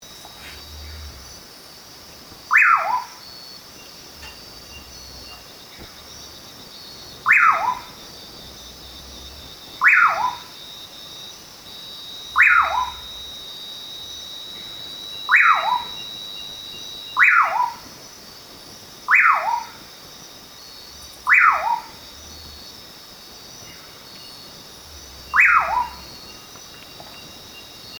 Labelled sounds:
Pauraque (Nyctidromus albicollis)
- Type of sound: song
- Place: Cristalino Jungle Lodge, Alta Floresta, Mato Grosso, Brazil
- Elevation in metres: 260
- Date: 2018-08-27 01:30
- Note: About 30ft away in on ground in grassy yard. Likely same individual as XC431830, as it sings from same spot every night and keeps me awake